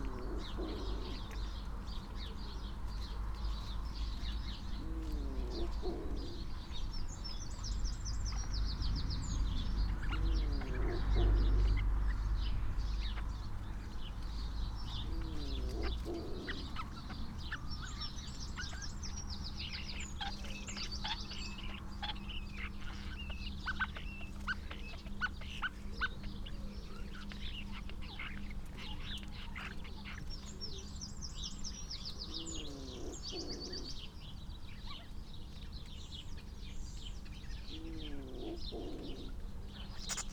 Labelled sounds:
Common Starling (Sturnus vulgaris)